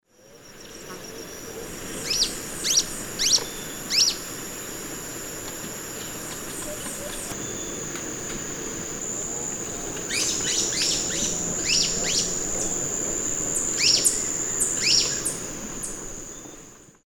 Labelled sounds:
Golden-crowned Flycatcher (Myiodynastes chrysocephalus)
- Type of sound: call, agitated calls
- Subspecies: minor
- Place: Napo: Pacto Sumaco road, Ecuador
- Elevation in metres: 1300